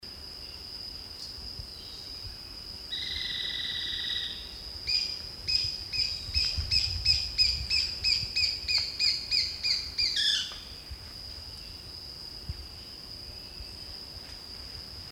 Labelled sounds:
Santa Marta Tapaculo (Scytalopus sanctaemartae)
- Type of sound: duet
- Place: Magdalena: San Lorenzo ridge, Sierra Nevada de Santa Marta, Colombia
- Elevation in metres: 1775
- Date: 2007-02-24 17:10
- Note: Humid forest. Krabbe (2008) cut 1. Tape reference: B 276-278